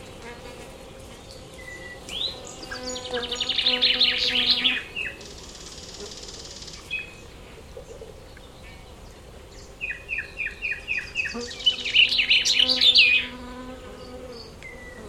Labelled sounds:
Garden Warbler (Sylvia borin)
- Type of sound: song